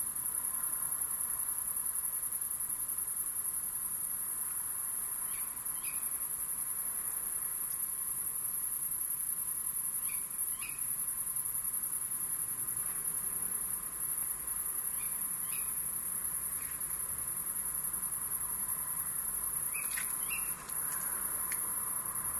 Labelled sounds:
Tawny Owl (Strix aluco)
- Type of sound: call